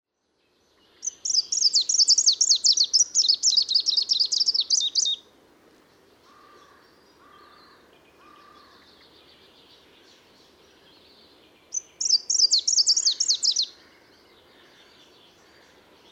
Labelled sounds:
Greenish Warbler (Phylloscopus trochiloides)
- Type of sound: song
- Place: Saulkrasti, Latvia
- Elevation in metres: 10
- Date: 2013-05-25 05:00
- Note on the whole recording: Singing high in canopy of broad-leaved trees on a river bank